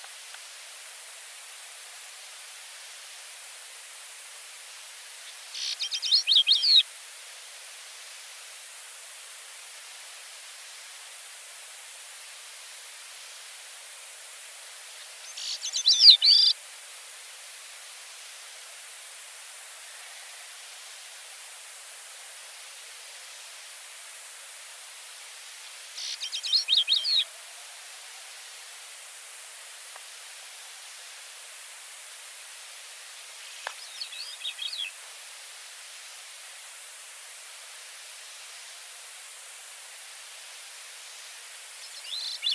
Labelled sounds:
Grey-cheeked Thrush (Catharus minimus)
- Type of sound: song